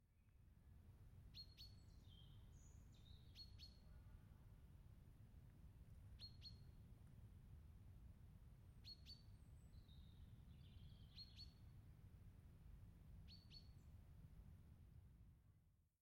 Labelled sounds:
Common Chaffinch (Fringilla coelebs)
- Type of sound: alarm call
- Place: Hamburg, Hamburg, Germany
- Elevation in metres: 50
- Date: 2016-06-02 10:30